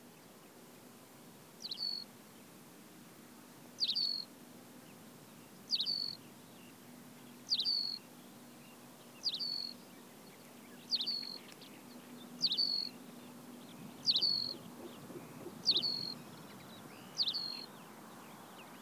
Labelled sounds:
Tawny Pipit (Anthus campestris)
- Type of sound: song
- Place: Bessaparski Hills, Pazardzhik, Bulgaria
- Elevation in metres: 380
- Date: 2022-05-04 12:32
- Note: Sings in flight